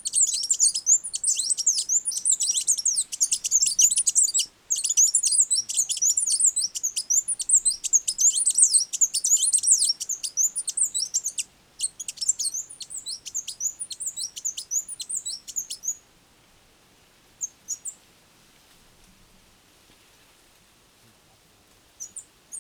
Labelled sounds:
Pearly-breasted Conebill (Conirostrum margaritae)
- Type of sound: song